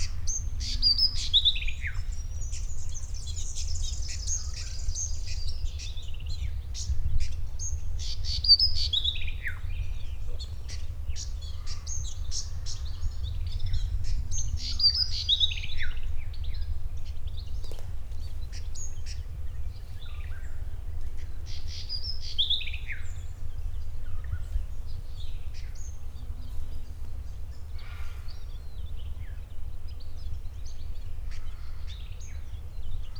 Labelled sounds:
Brown Thornbill (Acanthiza pusilla)
- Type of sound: song
- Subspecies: diemenensis
- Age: adult
- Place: Cressy, Northern Midlands Council, Tasmania, Australia
- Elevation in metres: 180
- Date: 2023-08-08 13:30
- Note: No modification to call aside from clipping beginning and end of recording. Dry, relatively open eucalypt woodland